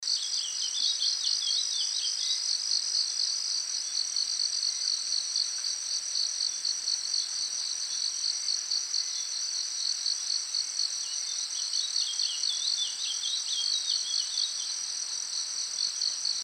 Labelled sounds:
Turquoise Flycatcher (Eumyias panayensis)
- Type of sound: song
- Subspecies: nigriloris
- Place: New Bataan, Compostela Valley, Davao Region, Philippines
- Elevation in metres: 1200
- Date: 2020-02-15 08:25